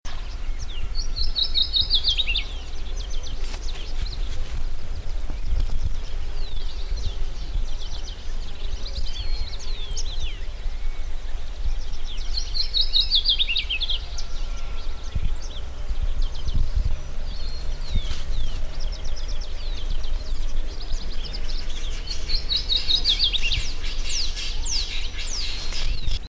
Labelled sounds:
Black-lored Yellowthroat (Geothlypis auricularis)
- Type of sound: song
- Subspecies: auricularis
- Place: Sinsicap, La Libertad, Peru
- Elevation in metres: 2000
- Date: 2005-02-27 7:45
- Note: Sometimes split and called Black-lored Yellowthroat